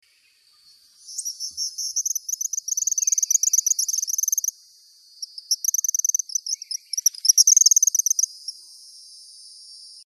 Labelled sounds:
Eastern Kingbird (Tyrannus tyrannus)
- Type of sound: song
- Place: Aiken Gopher Tortoise HP, SC, United States
- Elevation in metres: 75
- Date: 2005-05-29 10:30